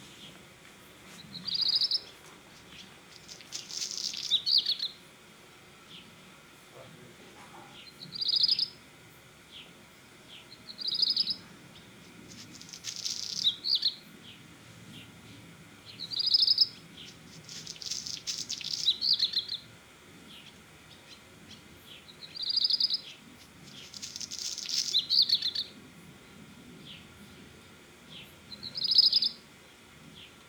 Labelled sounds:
Black Redstart (Phoenicurus ochruros)
- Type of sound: song
- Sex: male
- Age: adult
- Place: Gmina Krzemieniewo (near Bojanice), Powiat leszczyński, Wielkopolskie, Poland
- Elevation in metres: 100
- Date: 2023-08-27 10:10
- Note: Small old orchard in a small village. Bird singing from a rooftop. No edit